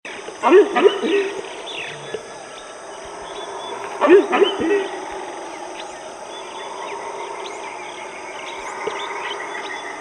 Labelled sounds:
Horned Screamer (Anhima cornuta)
- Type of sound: song
- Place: Rio Grande, Sierra de Imataca, Bolívar, Venezuela
- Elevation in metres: 300
- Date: 2009-03-28